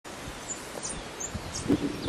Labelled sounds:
Purple-backed Sunbeam (Aglaeactis aliciae)
- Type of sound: song
- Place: El Molino, Cajamarca, Peru
- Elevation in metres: 3000
- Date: 2006-06-16 8:54